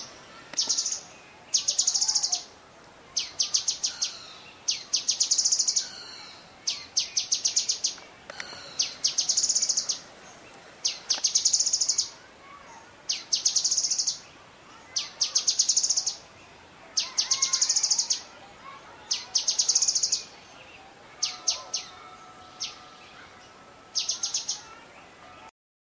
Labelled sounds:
Grey-headed Canary-flycatcher (Culicicapa ceylonensis)
- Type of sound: call